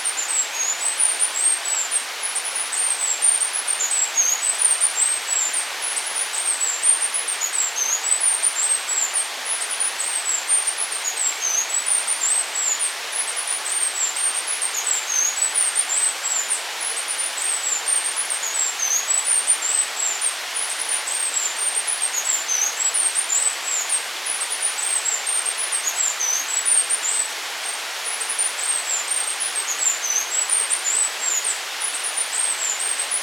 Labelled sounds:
Olive Finch (Arremon castaneiceps)
- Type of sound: song